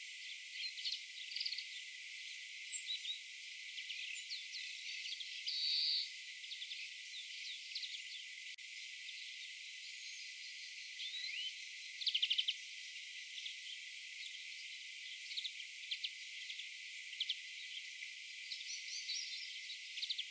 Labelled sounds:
European Greenfinch (Chloris chloris)
- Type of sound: subsong